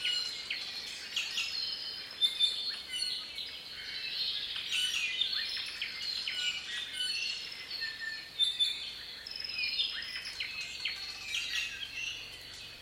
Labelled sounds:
Hawaii Creeper (Loxops mana)